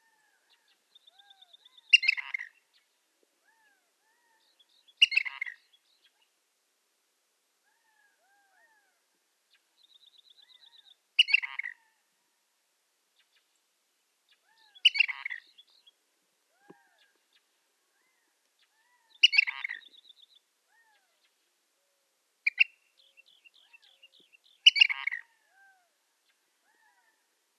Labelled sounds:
Ash-throated Flycatcher (Myiarchus cinerascens)